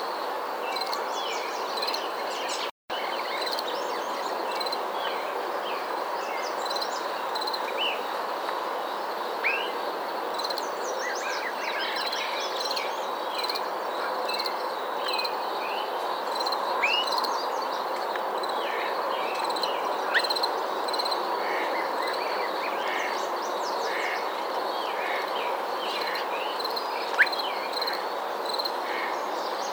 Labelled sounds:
Swainson's Thrush (Catharus ustulatus)